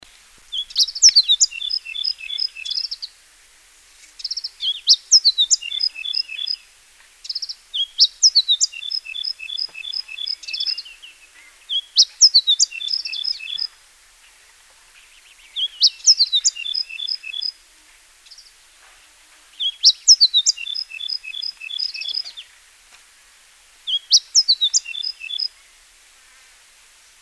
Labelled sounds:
Short-winged Cisticola (Cisticola brachypterus)
- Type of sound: song
- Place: Ruaha River Lodge, Iringa, Iringa Region, Tanzania
- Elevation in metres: 900
- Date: 1999-09-21 10:30
- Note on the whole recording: Bird seen but not 100% certain on identification. Recording has suffered over time and has been edited to correct drop-outs. Timing is approximate. My notebook of that trip (trauma, trauma) was lost back then with luggage